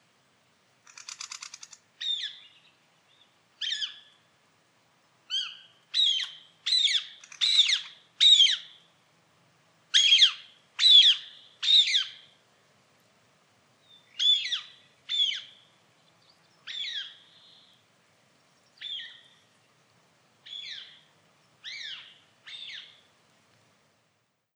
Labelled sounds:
Hen Harrier (Circus cyaneus)
- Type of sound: begging call
- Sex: female, male
- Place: Gransjön, Vilhelmina Municipality, Västerbotten County, Sweden
- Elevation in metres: 550
- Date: 2022-06-07 16:00
- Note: Female and male calling, unattended recording with concealed microphones. Not the same birds as in XC730991 and XC730993. Actual site within larger area